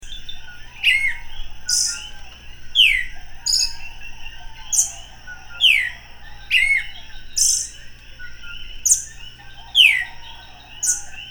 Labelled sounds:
Red-legged Thrush (Turdus plumbeus)
- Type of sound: song
- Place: Ceiba Country Inn, Ceiba, Saco, Puerto Rico
- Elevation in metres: 150
- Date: 2014-03-07 05:30
- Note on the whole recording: Extended cut of dawn song given by bird in area behind the lodge. Same bird as in XC173450. Habitat is humid tropical forest surrounding sparse residential area in foothills